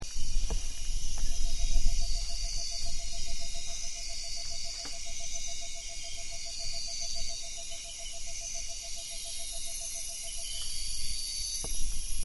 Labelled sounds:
Tawny-bellied Screech Owl (Megascops watsonii)
- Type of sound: song
- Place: Yachana Reserve, Napo, Ecuador
- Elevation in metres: 355
- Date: 2011-03-14 00:15
- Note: recorded just up the hill from the reserve base camp